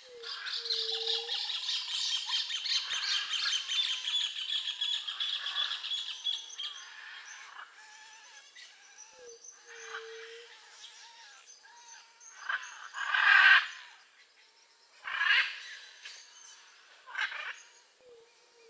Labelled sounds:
Rufous Hornero (Furnarius rufus)